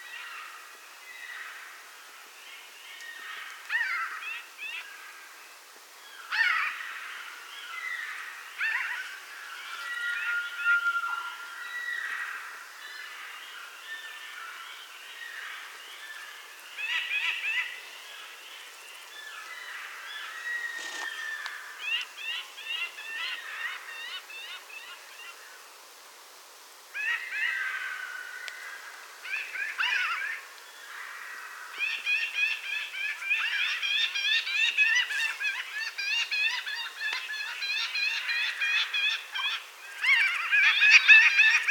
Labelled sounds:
Pinyon Jay (Gymnorhinus cyanocephalus)
- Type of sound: call